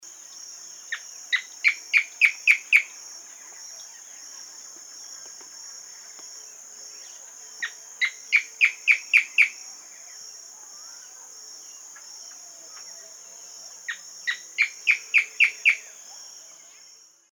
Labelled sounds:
Band-tailed Hornero (Furnarius figulus)
- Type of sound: call
- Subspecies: figulus
- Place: Chapada Diamantina. APA de Marimbus-Iraquara, Brazil
- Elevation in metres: 340
- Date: 2004-03-28 16:49
- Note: In a mango tree beside a house. This is Call A in our DVD-ROM 'Birds of Brazil'